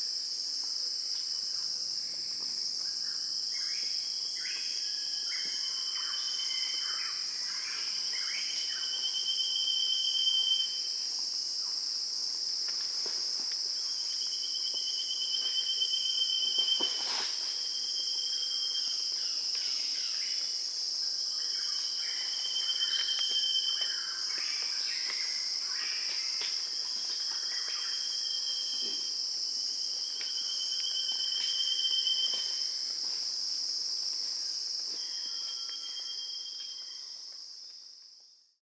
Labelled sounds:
Frilled Monarch (Arses telescopthalmus)
- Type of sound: song